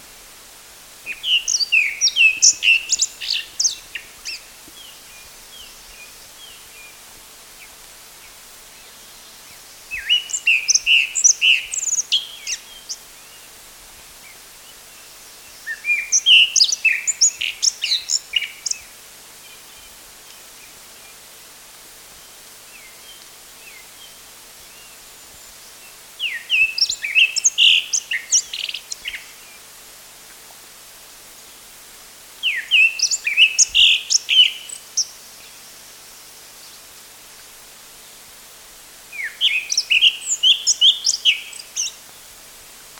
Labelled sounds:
Himalayan Thrush (Zoothera salimalii)
- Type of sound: song
- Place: Sandakhphu, Darjeeling, West Bengal, India
- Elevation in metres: 3300
- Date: 1989-05-20 15:45
- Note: One 20 m up in tall conifer, in silver-fir forest below Sandakphu Hut